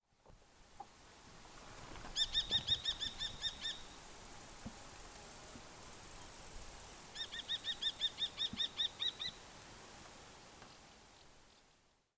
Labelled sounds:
Common Kestrel (Falco tinnunculus)
- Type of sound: flight call
- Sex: male
- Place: San Giacomo, TE, Italy
- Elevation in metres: 1100
- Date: 2018-09-15 12:30
- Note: Perched on the top of a juniper tree, flies away giving the call bothered by my appearance